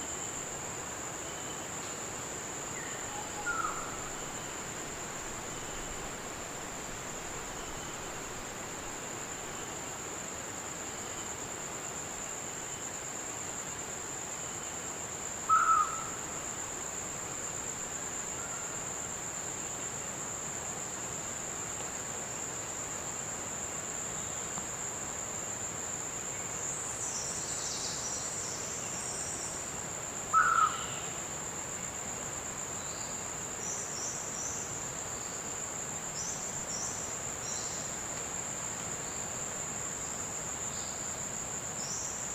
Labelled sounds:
Sao Tome Oriole (Oriolus crassirostris)
- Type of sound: song